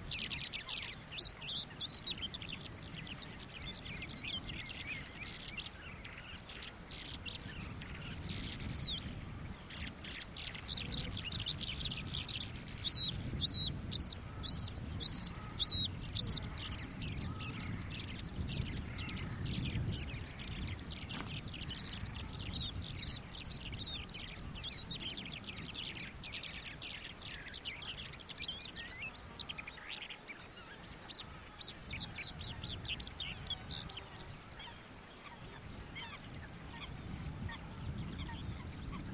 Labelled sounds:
Asian Short-toed Lark (Alaudala cheleensis)
- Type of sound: song